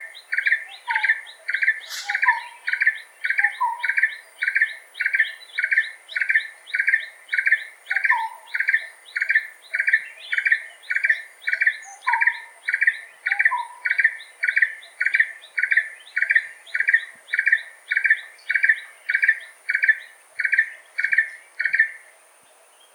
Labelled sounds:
Blue-eared Barbet (Psilopogon duvaucelii)
- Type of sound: song
- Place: Pong Nam Ron (near Mon Pin), Fang District, Chiang Mai, Thailand
- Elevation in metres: 550
- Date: 2024-01-25 14:59